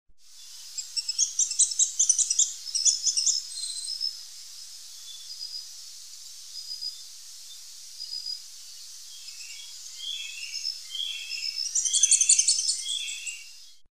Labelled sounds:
Purple-bibbed Whitetip (Urosticte benjamini)
- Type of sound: flight call, chase and flight calls
- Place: Pichincha: Mindo area, Ecuador
- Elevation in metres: 1400